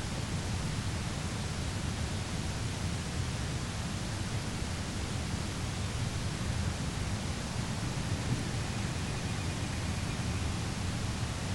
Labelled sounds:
Eurasian Whimbrel (Numenius phaeopus)
- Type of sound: nocturnal flight call